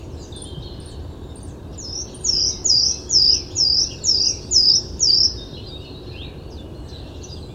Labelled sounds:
Short-toed Treecreeper (Certhia brachydactyla)
- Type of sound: song
- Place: Baarn, Baarn, Utrecht, Netherlands
- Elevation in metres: 20
- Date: 2021-03-20 07:50